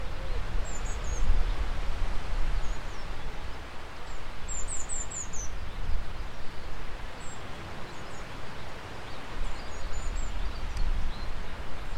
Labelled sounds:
Eurasian Blue Tit (Cyanistes caeruleus)
- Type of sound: song
- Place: Baix Camp (near Cambrils), Tarragona, Catalunya, Spain
- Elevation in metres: 0
- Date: 2020-06-13 09:00